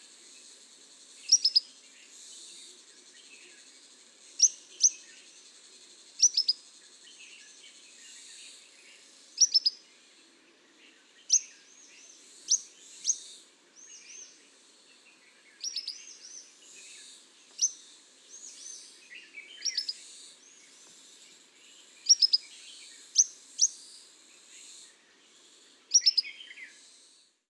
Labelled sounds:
Fork-tailed Sunbird (Aethopyga christinae)
- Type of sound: song